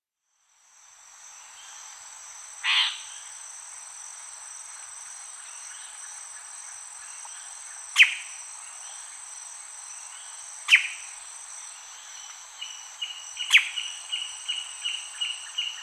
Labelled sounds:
White-lined Antbird (Myrmoborus lophotes)
- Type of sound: call
- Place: Amazon Manu Lodge, Madre de Dios, Peru
- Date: 2009-07-23 09:00
- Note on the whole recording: ID certainty 100%. (Archiv. tape 543 side A track 146 seq. A)